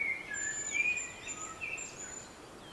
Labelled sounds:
Hazel Grouse (Tetrastes bonasia)
- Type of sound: call
- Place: Volovec, Slovakia
- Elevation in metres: 1194
- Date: 2012-05-11 19:30